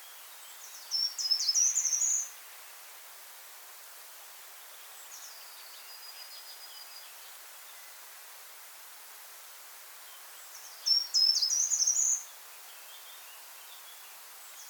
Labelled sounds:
Short-toed Treecreeper (Certhia brachydactyla)
- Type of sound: song